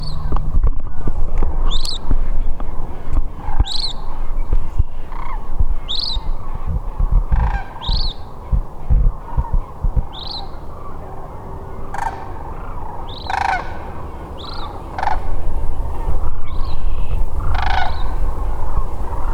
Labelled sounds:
Sandhill Crane (Antigone canadensis)
- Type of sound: call
- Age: adult, juvenile
- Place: Rowe Sanctuary (near Gibbon), Buffalo County, Nebraska, United States
- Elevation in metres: 650
- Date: 2022-03-16 11:00
- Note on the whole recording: Unmodified recording. Juvenile Sandhill Crane calling as it was flying alone in a circle, adult birds of both sexes calling. The juvenile finally flew off in a new direction. Staff at the sanctuary told me that they had counted 365,000 birds so far that week and expected a total of more than 400,000 by the end of the week, so it would not be surprising if a juvenile had become separated from its family. Temp. in 50's, sunny